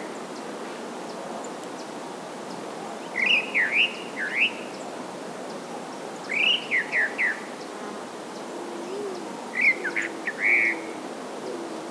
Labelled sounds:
Tropical Mockingbird (Mimus gilvus)
- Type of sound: song